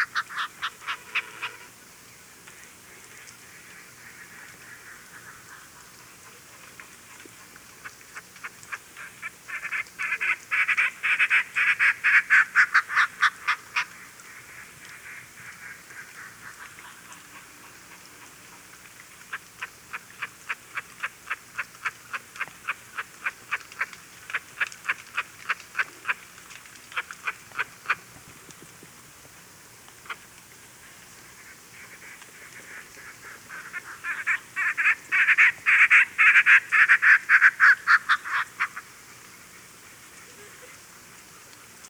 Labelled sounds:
Imperial Snipe (Gallinago imperialis)
- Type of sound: call